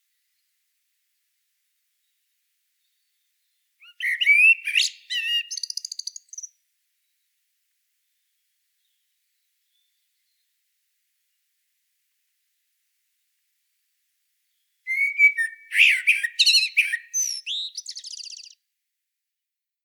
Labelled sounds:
Common Blackbird (Turdus merula)
- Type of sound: song